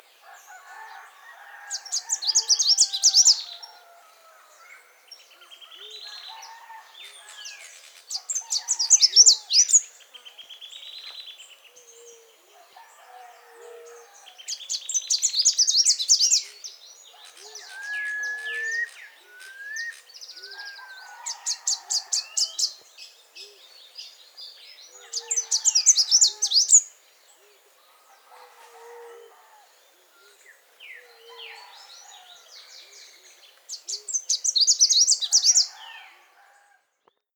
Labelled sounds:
Chestnut-capped Warbler (Basileuterus delattrii)
- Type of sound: song
- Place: Mana Dulce, Cundinamarca, Colombia
- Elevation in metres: 380
- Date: 2020-03-26 10:30